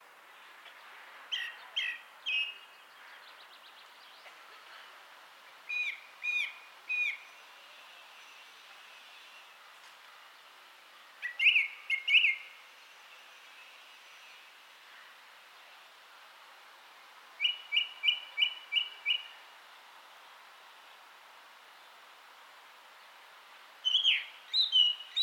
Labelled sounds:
Song Thrush (Turdus philomelos)
- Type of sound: song
- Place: Champ-de-Mars, Paris, Île-de-France, France
- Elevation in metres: 40
- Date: 2019-04-01 11:30